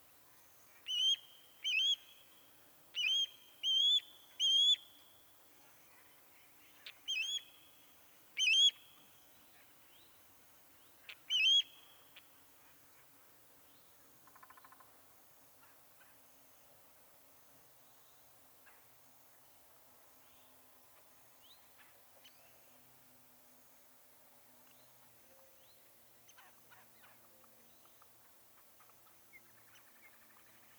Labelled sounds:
Western Osprey (Pandion haliaetus)